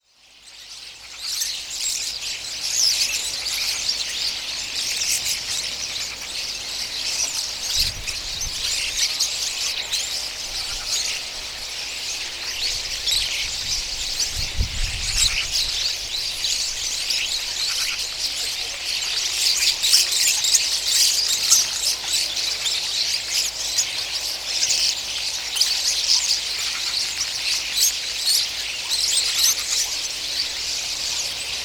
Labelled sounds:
Common Starling (Sturnus vulgaris)
- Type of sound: call
- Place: Sant'Egidio alla Vibrata, TE, Italy
- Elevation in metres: 240
- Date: 2017-12-12 09:00
- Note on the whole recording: A flock of about 5.000 birds feeding on a ploughed field